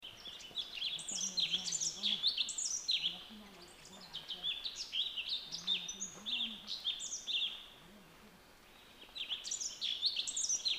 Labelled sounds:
Orange-bellied Leafbird (Chloropsis hardwickii)
- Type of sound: song
- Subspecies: hardwickii
- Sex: male
- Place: Yay Aye Forest Reserve, near Kalau, Myanmar
- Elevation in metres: 1425
- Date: 2011-01-21 10:30